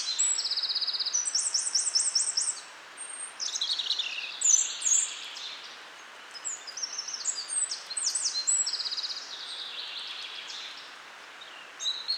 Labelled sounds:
Eurasian Wren (Troglodytes troglodytes)
- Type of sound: song